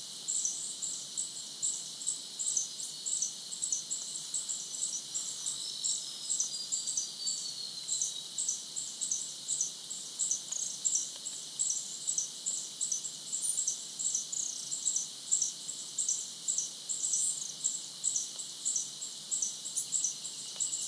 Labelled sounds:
Purple-crowned Plovercrest (Stephanoxis loddigesii)
- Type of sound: song